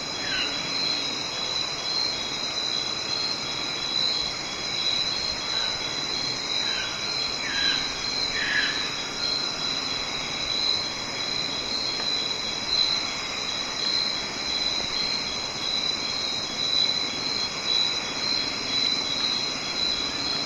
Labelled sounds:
Sulawesi Masked Owl (Tyto rosenbergii)
- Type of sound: call